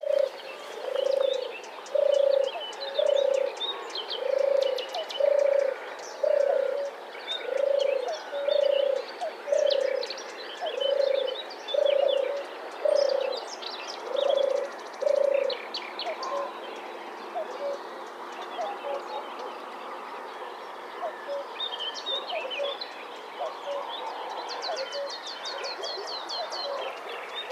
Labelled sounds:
European Turtle Dove (Streptopelia turtur)
- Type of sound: song
- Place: Karlsruhe (near Oberhausen-Rheinhausen), Karlsruhe, Baden-Württemberg, Germany
- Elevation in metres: 100
- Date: 2020-04-26 07:00